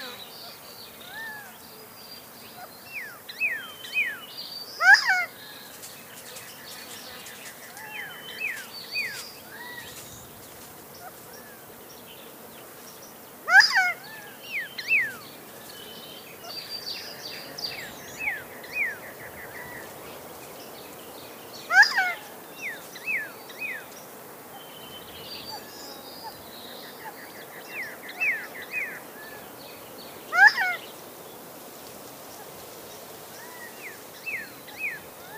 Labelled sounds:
Gambel's Quail (Callipepla gambelii)
- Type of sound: song